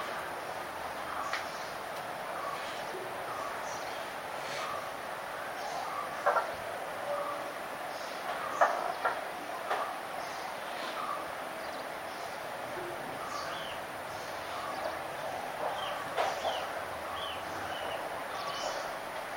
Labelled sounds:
Blue-bearded Bee-eater (Nyctyornis athertoni)
- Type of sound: call
- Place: Kottappady, Ernakulam, Kerala, India
- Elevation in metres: 30
- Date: 2016-02-17 10:00
- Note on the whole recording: Two birds at Jay's residence; They were calmly sitting on a tree 20 feet from high and occasionally moving about in search of bees; Flew and perched on a teak tree and they were in no hurry